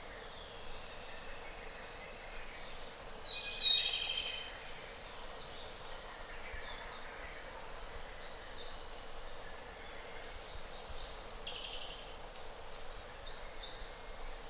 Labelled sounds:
Japanese Robin (Larvivora akahige)
- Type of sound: song